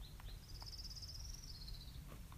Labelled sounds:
Orange-crowned Warbler (Leiothlypis celata)
- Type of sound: song
- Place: Salt Lake Valley (near Salt Lake City), Salt Lake County, Utah, United States
- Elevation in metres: 1600
- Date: 2017-05-20 05:30